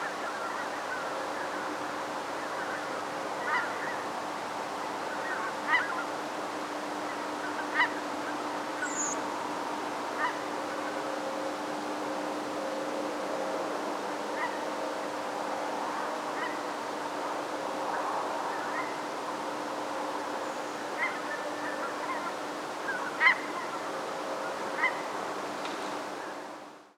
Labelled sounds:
Greater White-fronted Goose (Anser albifrons)
- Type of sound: nocturnal flight call